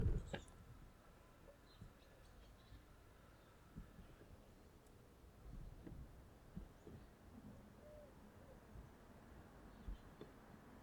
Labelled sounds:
Eurasian Collared Dove (Streptopelia decaocto)
- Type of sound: song
- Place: Bobingen / Schwettinger -in Bayern, Germany
- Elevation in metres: 516
- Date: 2022-08-16